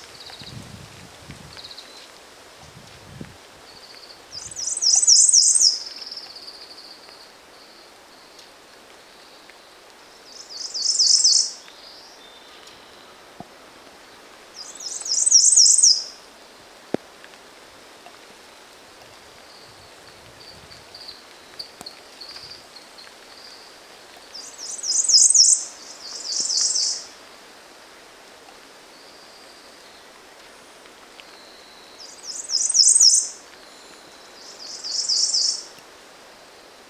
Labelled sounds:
Ijima's Leaf Warbler (Phylloscopus ijimae)